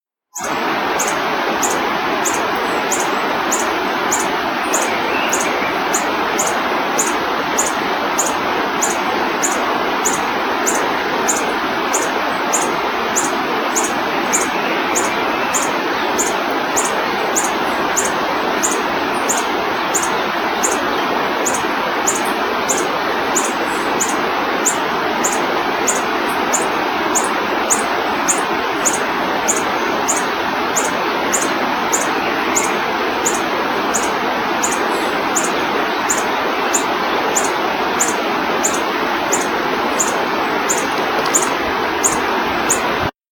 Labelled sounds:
White-tailed Emerald (Microchera chionura)
- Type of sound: call
- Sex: female
- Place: Cloudbridge Nature Reserve, Rivas, Pérez Zeledón, San José, Costa Rica
- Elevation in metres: 1600
- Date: 2016-09-03 10:00